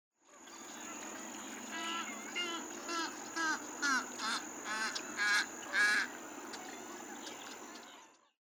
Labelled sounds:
Tricolored Heron (Egretta tricolor)
- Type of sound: flight call
- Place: Viera Wetlands, Florida, United States
- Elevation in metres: 10
- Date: 2013-12-01 09:24
- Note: coming in for a landing in marsh